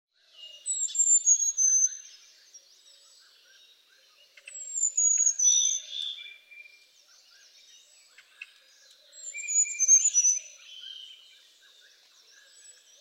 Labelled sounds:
Small Niltava (Niltava macgrigoriae)
- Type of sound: song
- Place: Sattal, Nainital, Uttarakhand, India
- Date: 2019-04-14 05:45